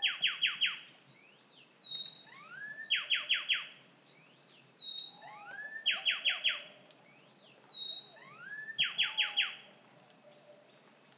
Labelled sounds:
Coraya Wren (Pheugopedius coraya)
- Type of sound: song